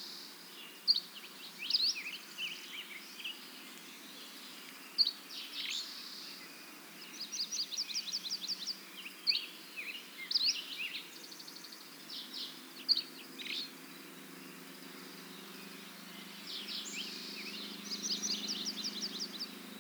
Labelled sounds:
American Dusky Flycatcher (Empidonax oberholseri)
- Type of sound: song